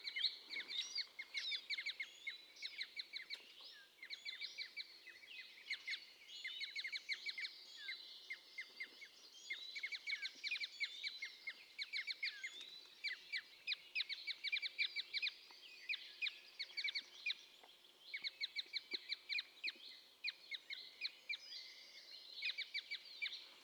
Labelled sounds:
Red Crossbill (Loxia curvirostra)